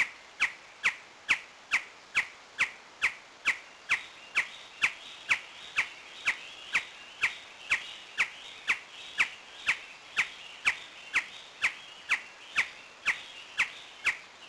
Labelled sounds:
Rufous-vented Tapaculo (Scytalopus femoralis)
- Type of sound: song